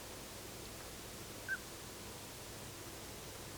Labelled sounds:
Common Scoter (Melanitta nigra)
- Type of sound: call, flight call, nocturnal flight call
- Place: Great Britain (near Scopwick), Lincolnshire, England, United Kingdom
- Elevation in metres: 20
- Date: 2022-03-29 01:29
- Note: Recorder runs all night in garden in rural Lincolnshire. Unusual (for me) single call (followed 36s later by another very weak single call - not on this recording)